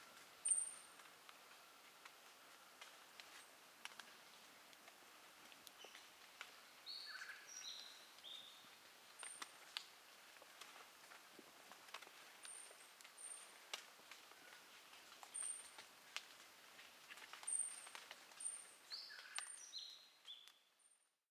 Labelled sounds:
Bornean Stubtail (Urosphena whiteheadi)
- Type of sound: song